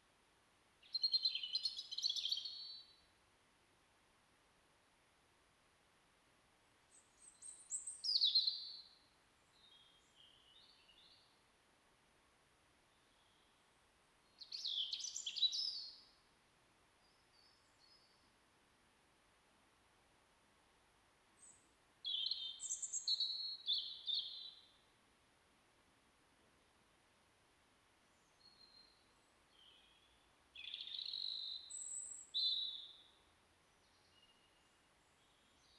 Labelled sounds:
European Robin (Erithacus rubecula)
- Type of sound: song